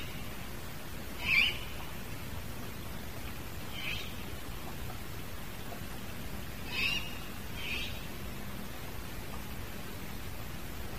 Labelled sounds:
Great Horned Owl (Bubo virginianus)
- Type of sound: call